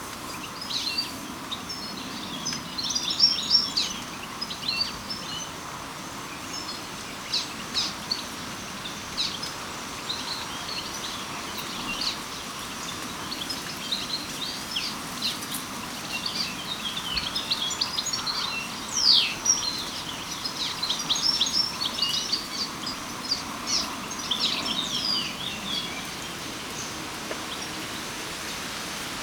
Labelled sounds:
European Goldfinch (Carduelis carduelis)
- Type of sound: call, song
- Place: Santiago (near Tavira), Tavira, Faro, Portugal
- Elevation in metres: 10
- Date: 2019-07-05 10:54